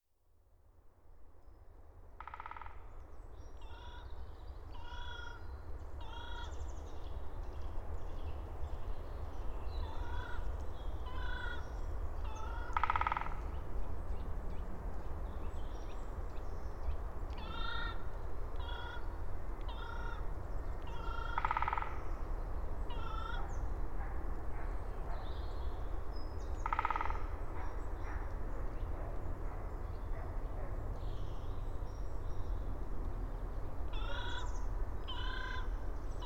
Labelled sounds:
Great Spotted Woodpecker (Dendrocopos major)
- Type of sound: drumming
- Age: adult
- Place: Séméac, bois de la Barthe, Hautes-Pyrénées, Occitanie, France
- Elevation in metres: 340
- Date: 2023-03-05 14:22
- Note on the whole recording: In a training about birds